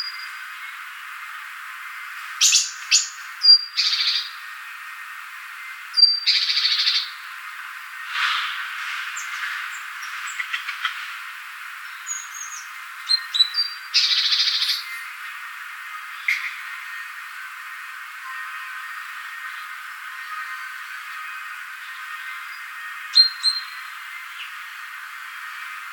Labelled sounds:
Great Tit (Parus major)